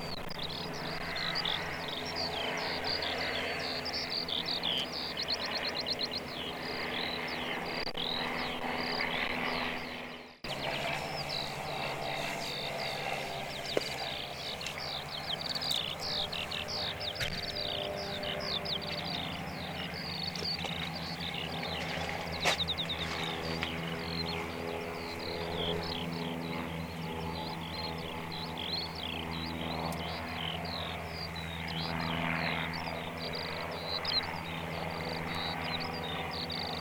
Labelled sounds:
Eurasian Skylark (Alauda arvensis)
- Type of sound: song